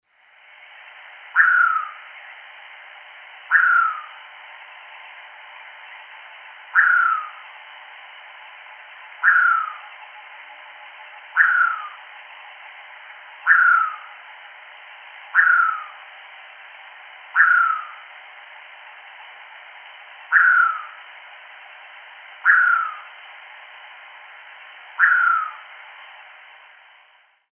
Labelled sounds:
Ocellated Poorwill (Nyctiphrynus ocellatus)
- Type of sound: song
- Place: Tapyta-Rio Tebicuary, Caazapa, Paraguay
- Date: 2001-08-02